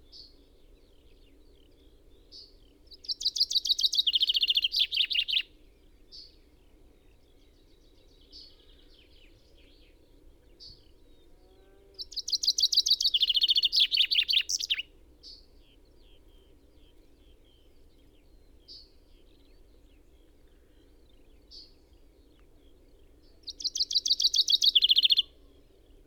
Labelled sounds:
Common Chaffinch (Fringilla coelebs)
- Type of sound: song